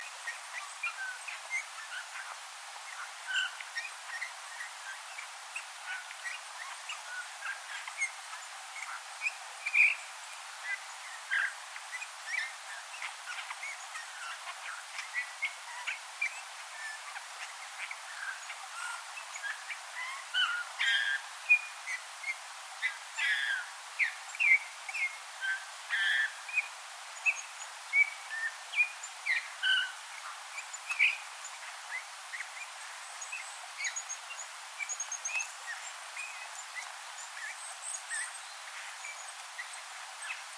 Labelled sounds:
Eurasian Bullfinch (Pyrrhula pyrrhula)
- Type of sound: song
- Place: Flühli, Entlebuch, Obwalden, Switzerland
- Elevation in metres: 1400
- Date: 2016-12-12 10:00